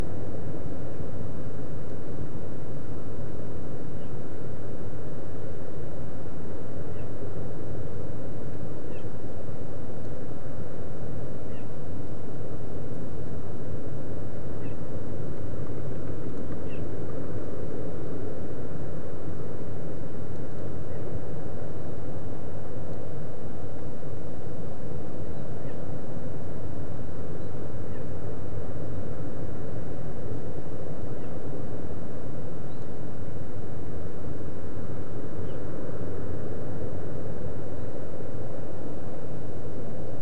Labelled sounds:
Short-eared Owl (Asio flammeus)
- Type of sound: nocturnal flight call
- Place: Tacumshane, Wexford, County Wexford, Ireland
- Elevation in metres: 0
- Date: 2021-12-21 00:00